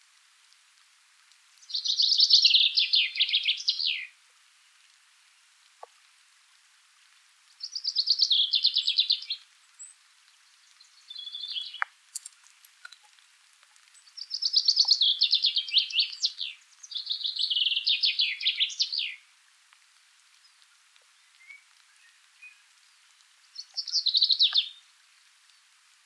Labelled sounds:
Common Chaffinch (Fringilla coelebs)